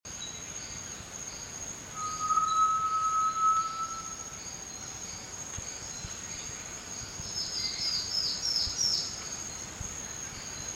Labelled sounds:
Grey-legged Tinamou (Crypturellus duidae)
- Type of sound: song
- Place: San Carlos del Rio Negro, Amazonas, Venezuela
- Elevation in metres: 119
- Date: 1985-04-07
- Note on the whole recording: Analysis by Sjoerd Mayer in BirdingPeru discussion group, and definitive tape by Jürgen Lehnert made at Junglaven indicate that this is Crypturellus duidae